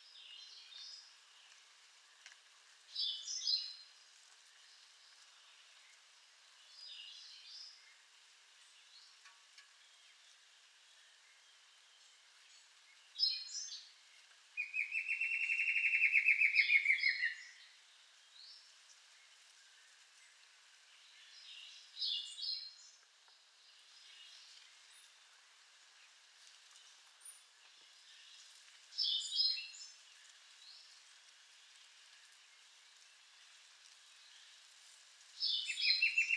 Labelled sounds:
Ivory-billed Woodcreeper (Xiphorhynchus flavigaster)
- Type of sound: song